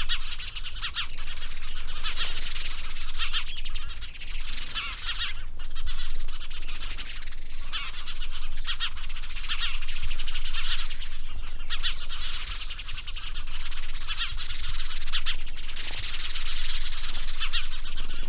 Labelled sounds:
Spanish Sparrow (Passer hispaniolensis)